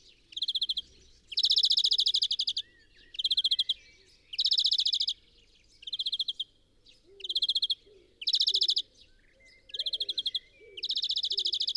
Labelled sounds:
European Greenfinch (Chloris chloris)
- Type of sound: call
- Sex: male
- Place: Ryedale District (near Helperthorpe), North Yorkshire, England, United Kingdom
- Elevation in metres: 80
- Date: 2013-06-08 05:18
- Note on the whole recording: Greenfinch calls ... not filtered ... parabolic